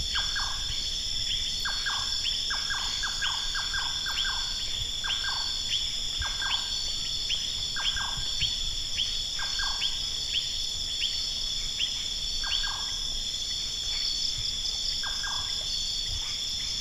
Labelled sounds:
Philippine Nightjar (Caprimulgus manillensis)
- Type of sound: song
- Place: Bilar, Bohol, Central Visayas, Philippines
- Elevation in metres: 280
- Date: 2023-05-07 19:00